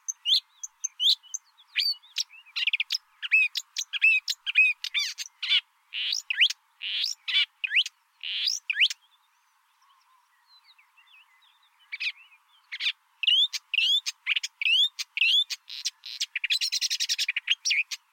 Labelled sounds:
Marsh Warbler (Acrocephalus palustris)
- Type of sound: song